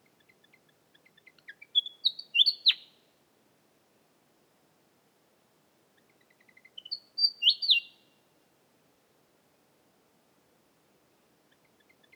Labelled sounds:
Willie Wagtail (Rhipidura leucophrys)
- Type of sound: song